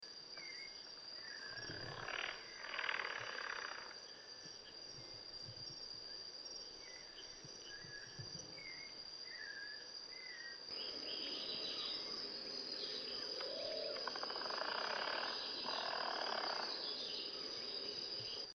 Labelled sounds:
Blue-throated Piping Guan (Pipile cumanensis)
- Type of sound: wing rattle
- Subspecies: grayi
- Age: adult
- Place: Refugio Volcanes, Samaipata, Florida, Santa Cruz Department, Bolivia
- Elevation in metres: 1000
- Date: 2021-11-24 05:05
- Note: one distant wing rattle at dawn; interval shortened at 0:10, another at 0615